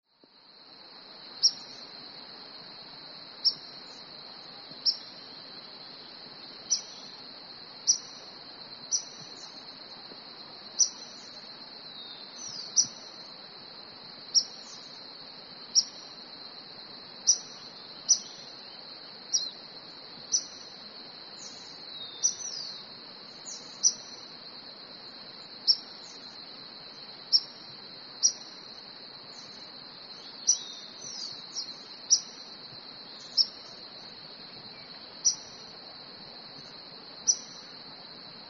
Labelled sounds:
Black Phoebe (Sayornis nigricans)
- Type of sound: song
- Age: adult
- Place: Finca El Cristal, Cajanuma, Loja, Ecuador
- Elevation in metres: 2000
- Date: 2017-05-17 08:30